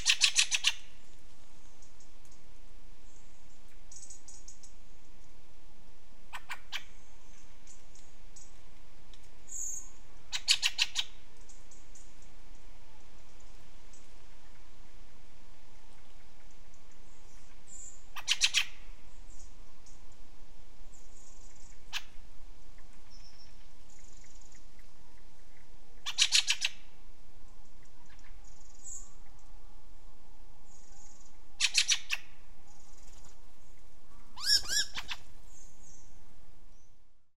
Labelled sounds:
Fieldfare (Turdus pilaris)
- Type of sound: call